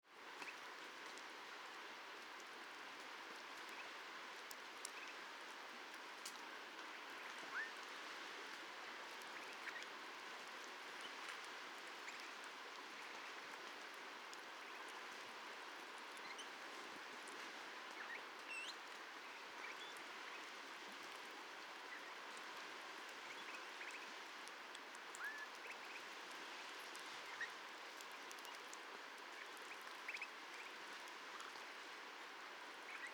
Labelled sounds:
Pine Grosbeak (Pinicola enucleator)
- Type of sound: call
- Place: Kråks skjutfält, Karlsborg, Västergötland, Sweden
- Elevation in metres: 100
- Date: 2019-11-10 12:56
- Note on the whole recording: Feeding flock